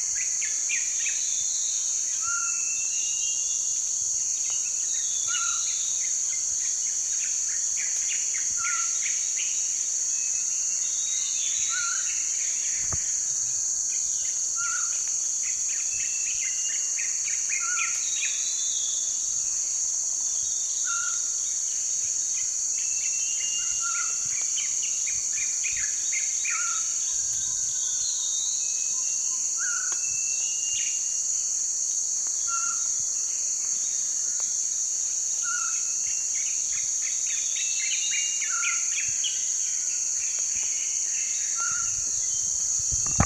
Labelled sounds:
Equatorial Akalat (Sheppardia aequatorialis)
- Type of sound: song